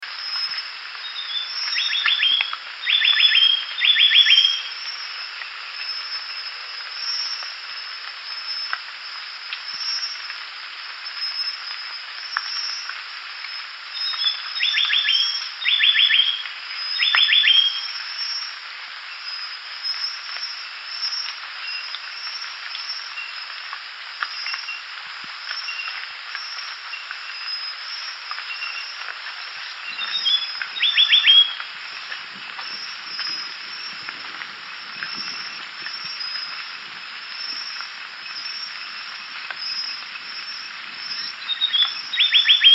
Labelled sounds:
Red-bellied Paradise Flycatcher (Terpsiphone rufiventer)
- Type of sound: song
- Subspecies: nigriceps
- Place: Kakum NP (walkway), Ghana
- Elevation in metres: 220
- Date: 2016-04-07